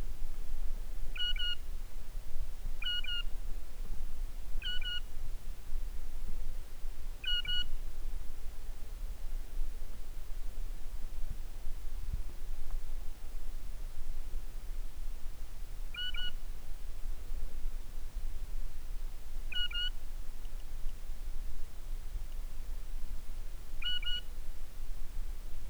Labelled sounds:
Loggerhead Shrike (Lanius ludovicianus)
- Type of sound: call